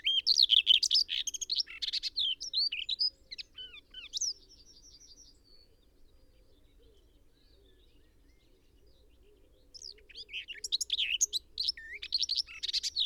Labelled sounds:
Common Whitethroat (Curruca communis)